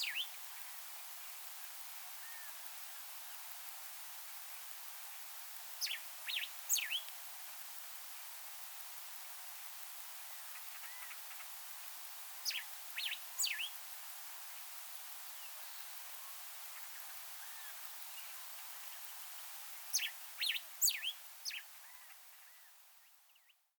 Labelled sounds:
Diuca Finch (Diuca diuca)
- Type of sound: begging call